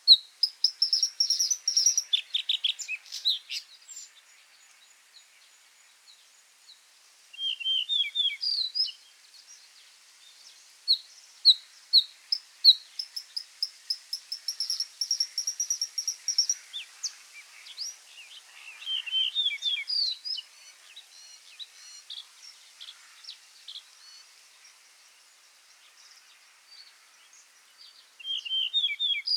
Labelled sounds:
Bluethroat (Luscinia svecica)
- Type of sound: song